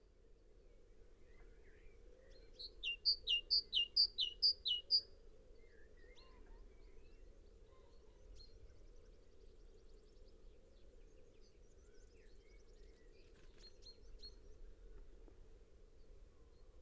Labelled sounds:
Great Tit (Parus major)
- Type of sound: song
- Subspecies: newtoni
- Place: Ryedale District, (near Helperthorpe), North Yorkshire, England, United Kingdom
- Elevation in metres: 80
- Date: 2019-03-30 05:24